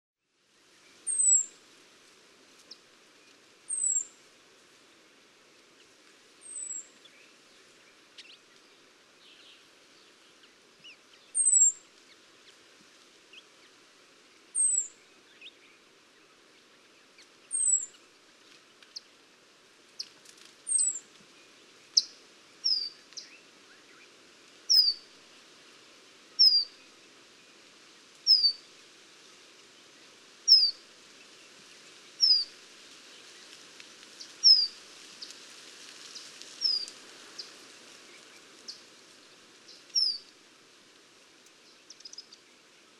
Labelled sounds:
Eastern Miombo Sunbird (Cinnyris manoensis)
- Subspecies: pintoi